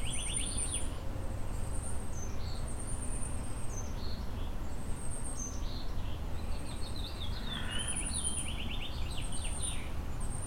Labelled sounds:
House Finch (Haemorhous mexicanus)
- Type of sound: song